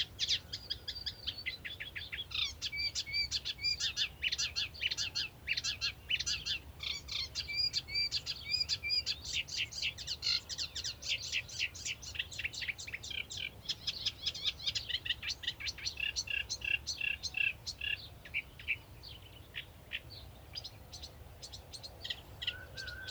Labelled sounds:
Eurasian Reed Warbler (Acrocephalus scirpaceus)
- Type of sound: song